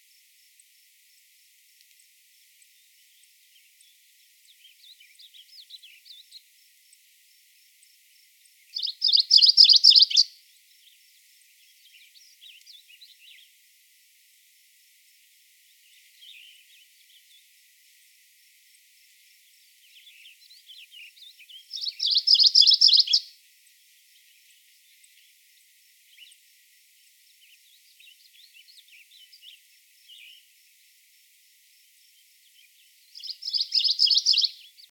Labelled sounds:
MacGillivray's Warbler (Geothlypis tolmiei)
- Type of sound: song